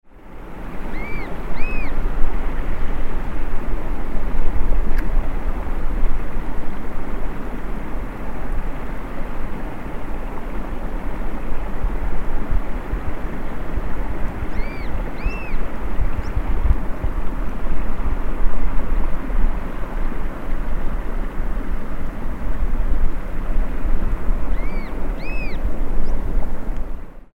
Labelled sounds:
Diademed Sandpiper-Plover (Phegornis mitchellii)
- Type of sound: call
- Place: Chectapuquio Valley, Cusco, Peru
- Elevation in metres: 4300
- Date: 2009-06-18 13:50
- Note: Adult; 2 very young juv. Nearby